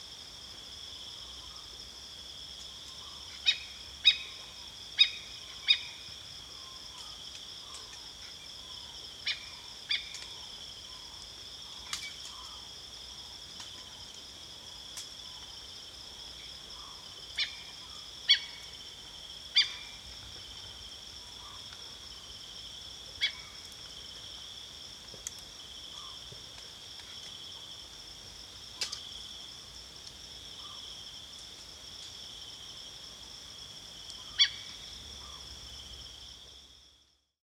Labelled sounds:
African Wattled Lapwing (Vanellus senegallus)
- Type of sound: call